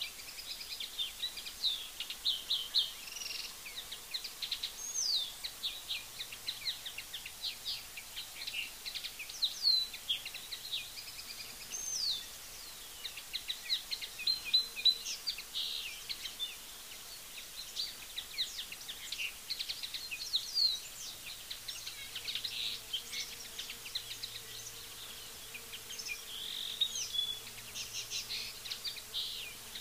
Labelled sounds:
Common Linnet (Linaria cannabina)